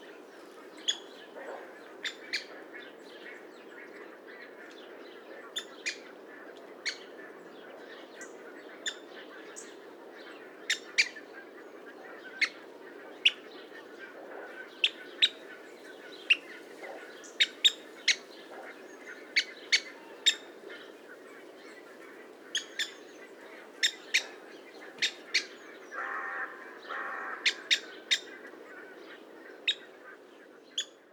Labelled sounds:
Water Rail (Rallus aquaticus)
- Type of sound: call